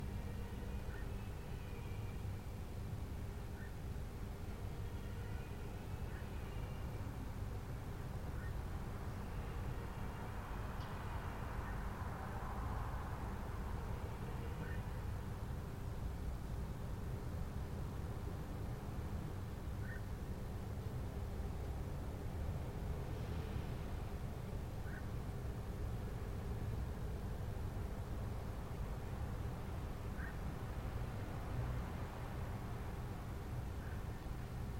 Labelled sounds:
Black-crowned Night Heron (Nycticorax nycticorax)
- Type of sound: nocturnal flight call
- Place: Irun, Gipuzkoa, Euskadi, Spain
- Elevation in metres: 10
- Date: 2021-05-15 02:00
- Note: Night heron?